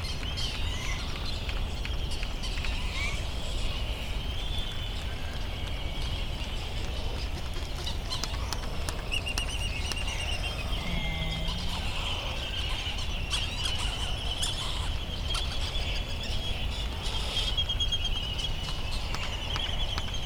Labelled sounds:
Laysan Albatross (Phoebastria immutabilis)